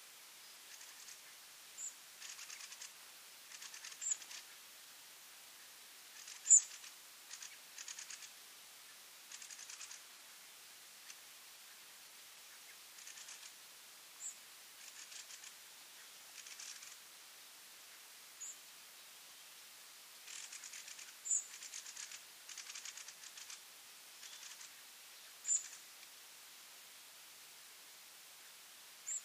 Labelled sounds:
Mistle Thrush (Turdus viscivorus)